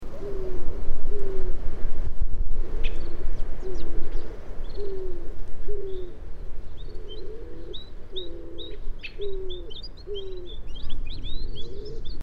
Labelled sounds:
Dusky Turtle Dove (Streptopelia lugens)
- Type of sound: song
- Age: adult
- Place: Abha, Aseer Province, Saudi Arabia
- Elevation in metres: 2500
- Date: 2022-08-21 09:30